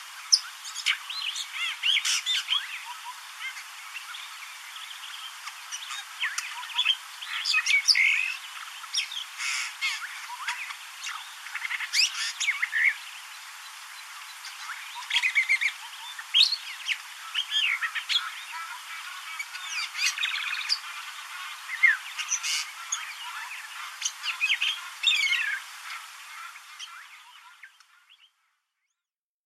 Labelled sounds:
Black-bellied Starling (Notopholia corusca)
- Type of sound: song
- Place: Bathurst, Eastern Cape, South Africa
- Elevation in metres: 240
- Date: 2015-08-08 10:18